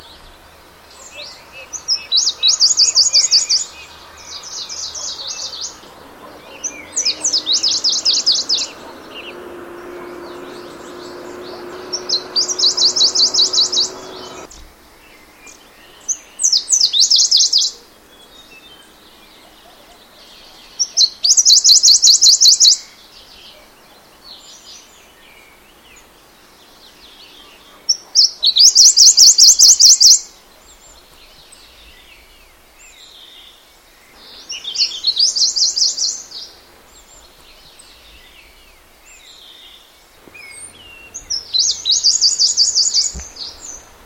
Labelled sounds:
Claudia's Leaf Warbler (Phylloscopus claudiae)
- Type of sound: song
- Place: Erlang, Sichuan, China
- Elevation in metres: 2400
- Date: 2015-06-08 10:00